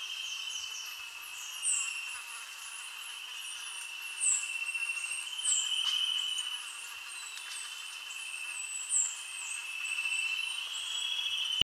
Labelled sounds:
Santa Marta Mountain Tanager (Anisognathus melanogenys)
- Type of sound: call